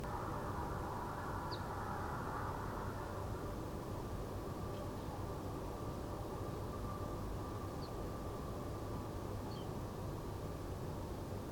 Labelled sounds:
Ortolan Bunting (Emberiza hortulana)
- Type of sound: call, flight call, nocturnal flight call
- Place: Arrondissement de Caen (near Feuguerolles-Bully), Calvados, Normandie, France
- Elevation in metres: 60
- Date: 2022-09-21 03:53